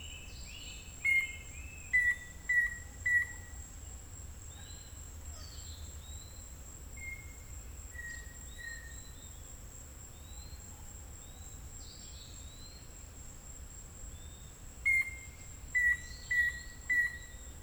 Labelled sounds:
Black-faced Antthrush (Formicarius analis)
- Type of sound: song